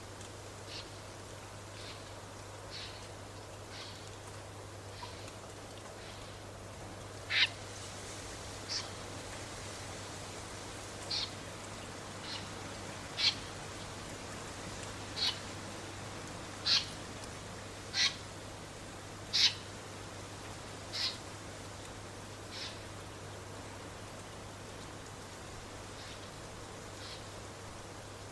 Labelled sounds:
Common Snipe (Gallinago gallinago)
- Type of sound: nocturnal flight call
- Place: Pléhédel, Côtes-d'Armor, Bretagne, France
- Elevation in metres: 90
- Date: 2021-01-27 02:30